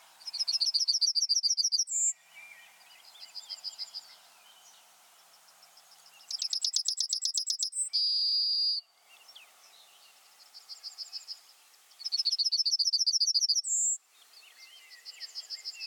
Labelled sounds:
Yellowhammer (Emberiza citrinella)
- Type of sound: song